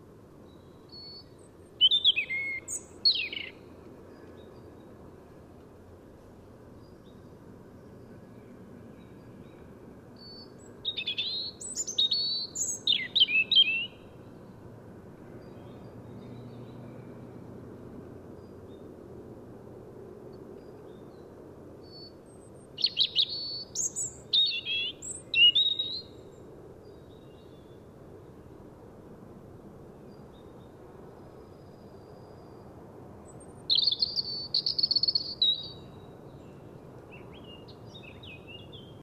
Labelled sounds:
European Robin (Erithacus rubecula)
- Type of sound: song